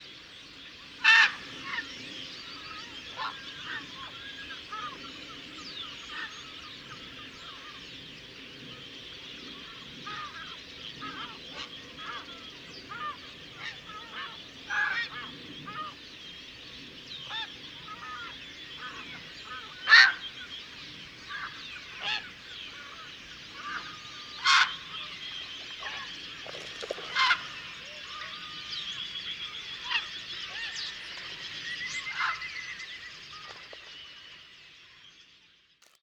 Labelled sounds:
Grey Heron (Ardea cinerea)
- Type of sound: call, flight call
- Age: adult
- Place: Vega de Toledo (near La Puebla de Montalbán), Toledo, Castilla-La Mancha, Spain
- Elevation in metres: 420
- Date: 2024-01-23 16:30
- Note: Heron flying over the reservoir before landing